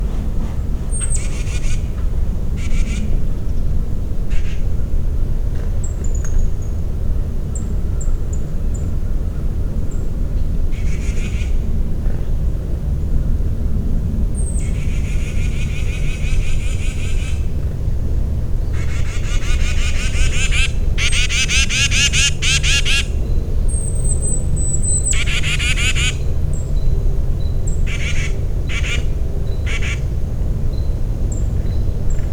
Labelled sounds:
Carolina Chickadee (Poecile carolinensis)
- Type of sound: call
- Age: adult
- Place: Letchworth Mounds State Park, Leon Cty just outside of Jefferson County, Florida, United States
- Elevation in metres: 20
- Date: 2024-01-15 13:00
- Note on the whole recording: Unmodified recording of two chickadees about 10m up in mostly bare deciduous trees. Initially they were in two adjacent trees. No other chickadees in either tree. Their behavior may have been courtship or territorial, but no aggression was shown by either bird. At first the bird in the right tree was calling and then it flew to the bird in the left tree, but that bird only moved away from it in its tree. Then the first bird moved back to its tree and continued to call, but returned after a few calls to the left tree. This time the second bird came closer to it but didn't immediately follow it back to the right tree, but then, did. Now the two moved around in the right tree, one bird following the other. No copulation seen. Then both birds took off in different directions. The Red-bellied Woodpecker flew to the tree on the left. The pitch of the chickadee calls is low compared to many Carolina Chickadee recordings, and actually the pitch range is remarkable -- from 1.0 kHz to 18. kHz at about 20 seconds. Temperature in upper 40s F and it was sunny and winds were calm